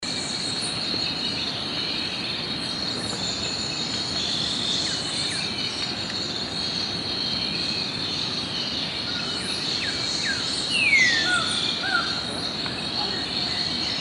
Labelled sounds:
Lined Forest Falcon (Micrastur gilvicollis)
- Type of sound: song
- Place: Napo: 3 km NW Guagua Sumaco, Ecuador
- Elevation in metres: 1260
- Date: 1996-08-27 6:00